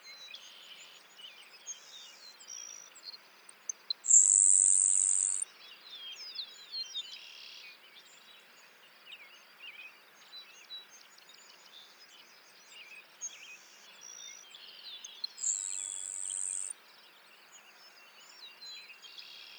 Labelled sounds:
Grasshopper Sparrow (Ammodramus savannarum)
- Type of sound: song